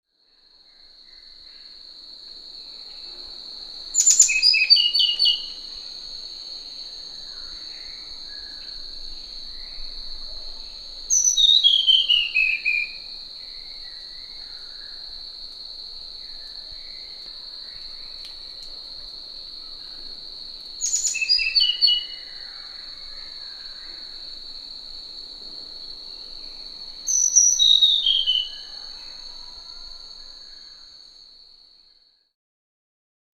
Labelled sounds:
Hainan Blue Flycatcher (Cyornis hainanus)
- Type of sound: song
- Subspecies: hainanus
- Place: Ba Be, Vietnam
- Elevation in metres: 150